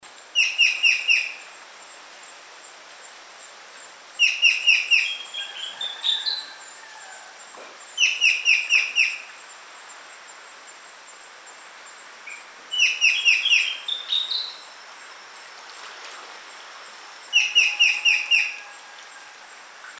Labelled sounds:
Beach Kingfisher (Todiramphus saurophagus)
- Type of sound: song
- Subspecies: saurophagus
- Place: near Hambere, Kolombangara, New Georgia Group, Western Province, Solomon Islands
- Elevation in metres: 5
- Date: 2015-09-05 06:46